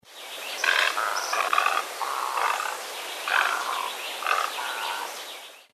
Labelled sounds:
Great Egret (Ardea alba)
- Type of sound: call
- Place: Los Guatuzos, Nicaragua
- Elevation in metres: 0